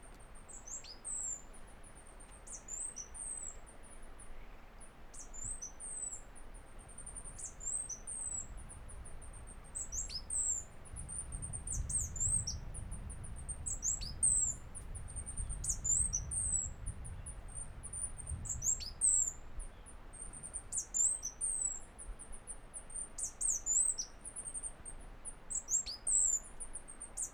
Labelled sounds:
Grey-browed Brushfinch (Arremon assimilis)
- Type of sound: song